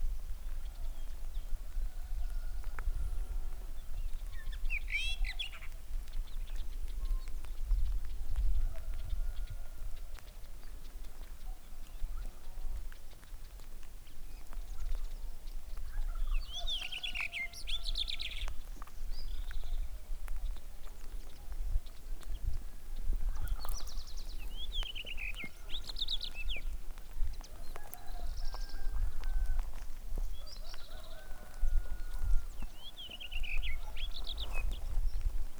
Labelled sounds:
Common Rock Thrush (Monticola saxatilis)
- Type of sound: call